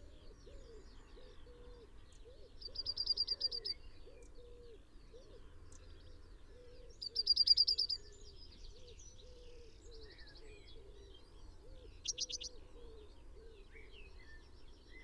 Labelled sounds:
Yellowhammer (Emberiza citrinella)
- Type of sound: call